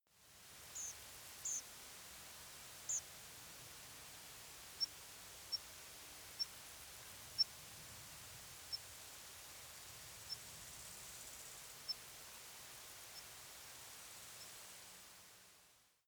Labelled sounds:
Tree Pipit (Anthus trivialis)
- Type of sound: flight call
- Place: Trizac, Cantal, Auvergne-Rhône-Alpes, France
- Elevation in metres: 1300
- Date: 2017-08-28 12:30